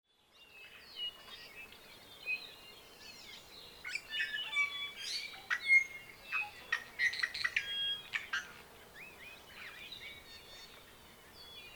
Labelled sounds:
Iiwi (Drepanis coccinea)
- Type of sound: call
- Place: Hakalau NWR, E slope Mauna Kea, Hawai'i (Big Island), HA, United States
- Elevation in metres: 1900
- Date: 2013-11-05 09:00